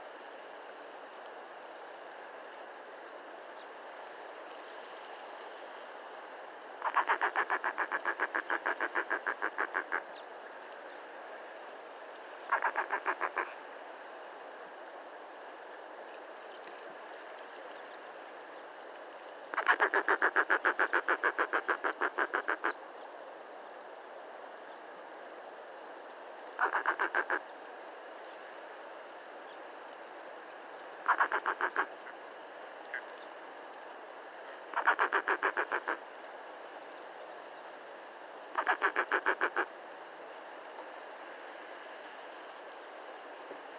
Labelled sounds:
Roseate Spoonbill (Platalea ajaja)
- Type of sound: call